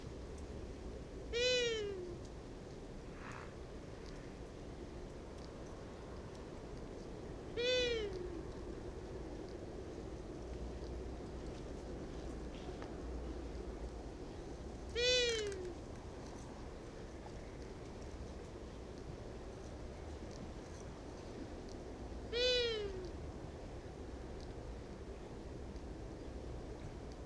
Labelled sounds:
Long-eared Owl (Asio otus)
- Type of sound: song
- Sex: female
- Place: Villepreux, Yvelines, Île-de-France, France
- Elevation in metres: 80
- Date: 2020-04-01 02:30